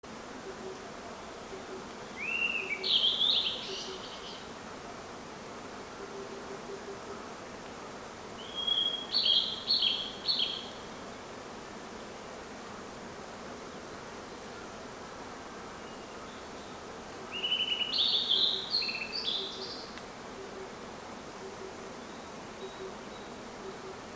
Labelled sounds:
Yellow-rumped Flycatcher (Ficedula zanthopygia)
- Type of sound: song
- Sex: male
- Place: Linevichi, gorod Ussuriysk, Primorskiy kray, Russian Federation
- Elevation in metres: 120
- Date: 2015-06-20 10:30